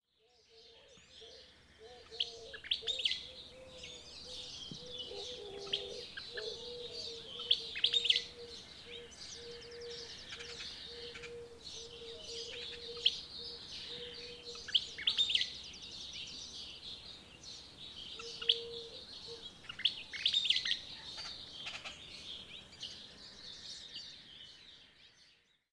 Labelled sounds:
Western Kingbird (Tyrannus verticalis)
- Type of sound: dawn song, song
- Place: Stateline Rd. east of Portal, San Simon Valley, Cochise County, Arizona, United States
- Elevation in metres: 1300
- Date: 2018-05-09 05:30
- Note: Ranch property, Chihuahuan desert, about 400 meters west of Stateline Road